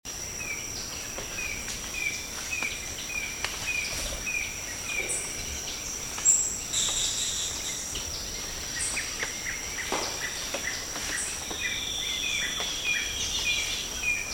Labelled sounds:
Yellow-throated Antwren (Myrmotherula ambigua)
- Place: PNN Chiribiquete, cunaré- Amú, Colombia
- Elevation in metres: 350
- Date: 2001-01-02